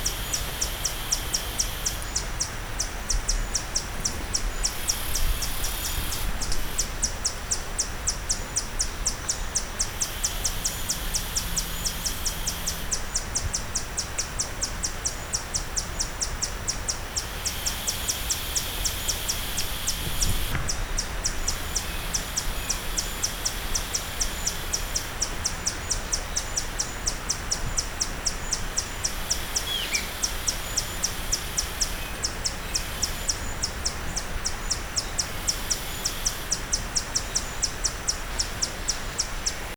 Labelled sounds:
Rufous-tailed Hummingbird (Amazilia tzacatl)
- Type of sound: song